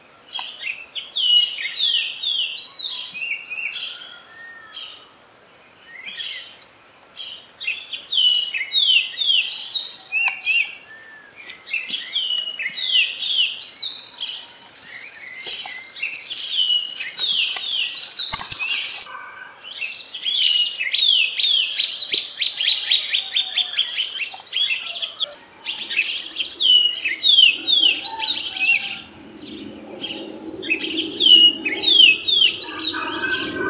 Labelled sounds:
Variable Oriole (Icterus pyrrhopterus)
- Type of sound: song
- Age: adult
- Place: Reserva do Setor Sítio de Recreio Caraíbas-Goiânia, Goiás, Brazil
- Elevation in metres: 750
- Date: 2020-10-18 6:03